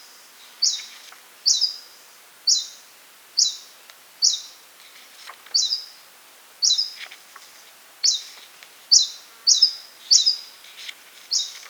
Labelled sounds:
Hume's Leaf Warbler (Phylloscopus humei)
- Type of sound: call